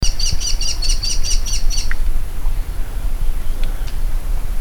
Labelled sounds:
Malagasy Kestrel (Falco newtoni)
- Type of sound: call
- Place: Antananarivo, Antananarivo Avaradrano, Antananarivo Province, Madagascar
- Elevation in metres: 1300
- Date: 2021-01-03 15:30